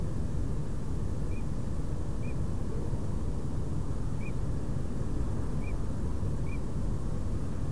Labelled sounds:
Eurasian Teal (Anas crecca)
- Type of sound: flight call, nocturnal flight call
- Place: Great Britain (near Hunmanby), North Yorkshire, England, United Kingdom
- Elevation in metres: 60
- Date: 2021-04-03 23:16